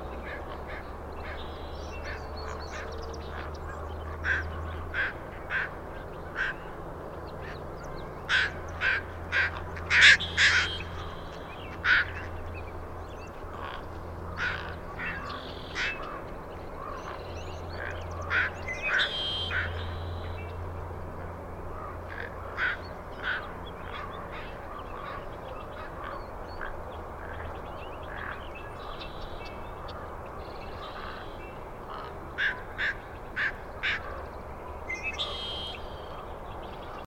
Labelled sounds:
American Crow (Corvus brachyrhynchos)
- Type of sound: call